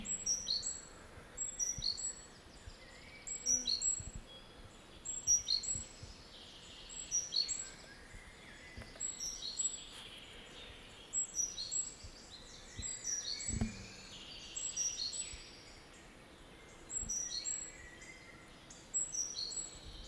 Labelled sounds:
Great Tit (Parus major)
- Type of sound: call
- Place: Gmina Białowieża, Hajnówka County, Podlaskie Voivodeship, Poland
- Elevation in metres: 170
- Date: 2019-05-11 09:00